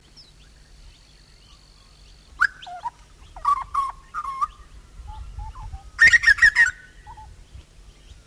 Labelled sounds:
Grey Butcherbird (Cracticus torquatus)
- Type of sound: song
- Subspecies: leucopterus
- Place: 30 km N of Deniliquin, NSW, Australia
- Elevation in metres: 30
- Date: 2000-01-02
- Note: Previously published on AVoCet as AV4998. Certainty: 100%. ID determined by: not specifically indicated; recordist normally sees birds recorded and indicates if any question; familiar. GPS: GeoHack